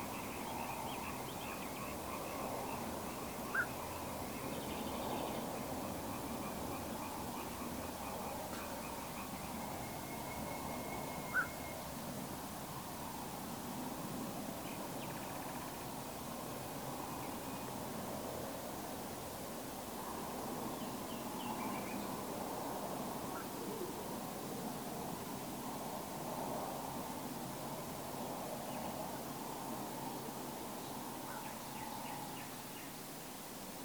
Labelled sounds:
Black-crowned Night Heron (Nycticorax nycticorax)
- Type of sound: nocturnal flight call